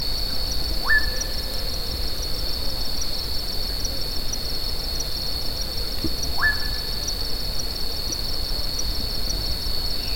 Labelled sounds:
Black-headed Oriole (Oriolus larvatus)
- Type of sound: song
- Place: Chembe Bird Sanctuary, near Kalulushi, Copperbelt, Zambia
- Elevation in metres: 1200
- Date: 2013-11-01 13:00
- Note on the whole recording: still same bird as previous XC nr, but now singing different kind of song